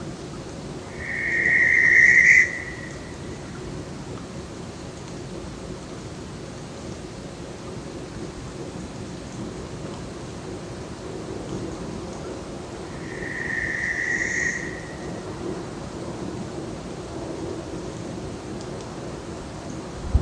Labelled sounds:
Western Barn Owl (Tyto alba)
- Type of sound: call, flight call
- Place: Zuidlaren, Tynaarlo, Drenthe, Netherlands
- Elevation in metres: 0
- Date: 2023-01-02 03:30
- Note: *drizzle